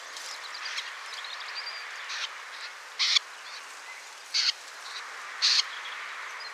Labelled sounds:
Common Snipe (Gallinago gallinago)
- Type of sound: flight call
- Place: Gif-sur-Yvette, Essonne, Île-de-France, France
- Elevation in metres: 70
- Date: 2020-02-23 19:00